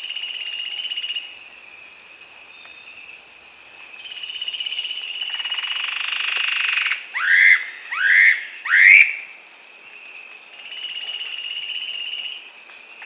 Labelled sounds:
Cryptic Treehunter (Cichlocolaptes mazarbarnetti)
- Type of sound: dawn song